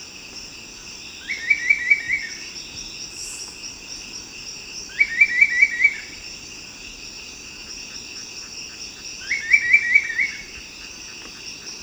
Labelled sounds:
Bright-rumped Attila (Attila spadiceus)
- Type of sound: two different calls